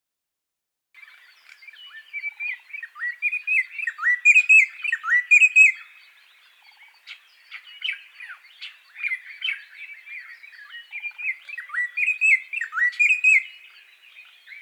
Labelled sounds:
White-browed Robin-Chat (Cossypha heuglini)
- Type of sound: call, dawn song
- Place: Kigwambimbi, Iringa District, Tanzania
- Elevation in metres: 1600
- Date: 2023-11-09 05:45